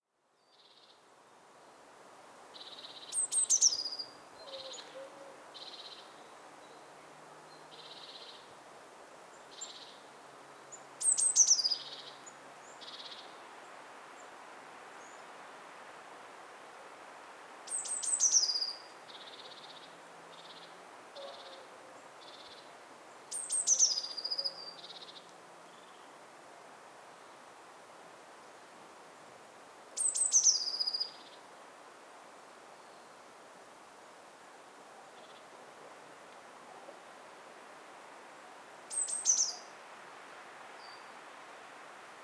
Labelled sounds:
Eurasian Blue Tit (Cyanistes caeruleus)
- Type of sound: call, song
- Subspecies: caeruleus
- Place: Mercantour National Park (near Breil-sur-Roya), Alpes-Maritimes, Provence-Alpes-Côte d'Azur, France
- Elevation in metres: 750
- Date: 2015-04-06 13:30